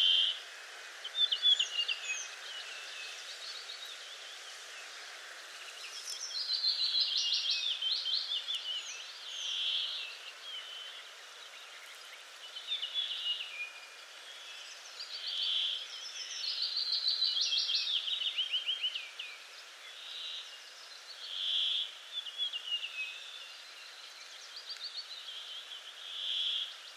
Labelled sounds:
Willow Warbler (Phylloscopus trochilus)
- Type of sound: song